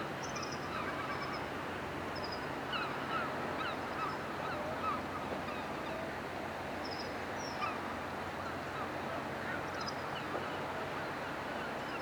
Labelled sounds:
European Herring Gull (Larus argentatus)
- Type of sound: nocturnal flight call